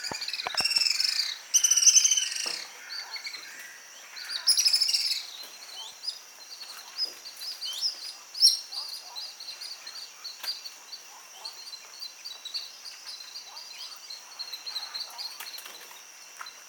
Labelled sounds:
House Swift (Apus nipalensis)
- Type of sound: call
- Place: Khao Yai, Nakhon Ratchasima, Thailand
- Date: 2020-01-06 18:14
- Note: Birds calling as they return to their nests/roosts in the evening